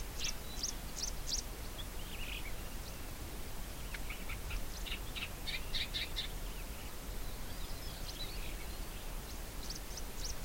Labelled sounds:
Great Reed Warbler (Acrocephalus arundinaceus)
- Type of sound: song